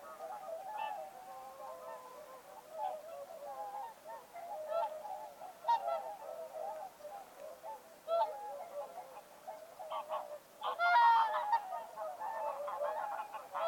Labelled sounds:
Whooper Swan (Cygnus cygnus)